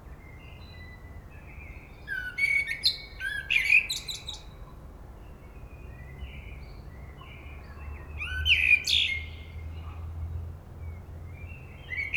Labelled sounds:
Common Blackbird (Turdus merula)
- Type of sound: song